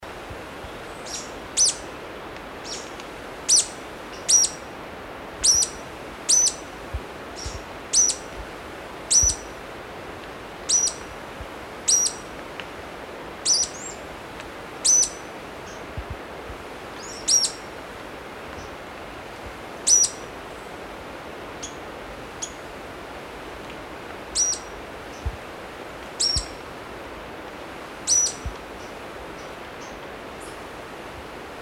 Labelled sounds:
Rufous-breasted Flycatcher (Leptopogon rufipectus)
- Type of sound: call
- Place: Zamora-Chinchipe: Reserva Tapichalaca, near Q. Cristopher Parson, Ecuador
- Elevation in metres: 1950
- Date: 2004-02-06 07:03
- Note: Pair. Tall humid forest